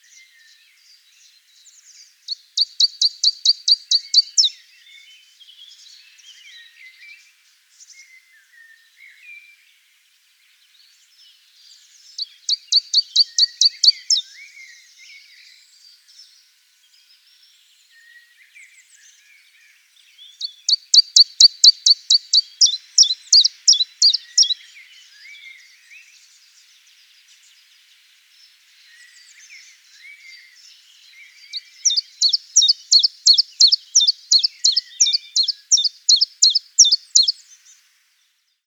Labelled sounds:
Common Chiffchaff (Phylloscopus collybita)
- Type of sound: song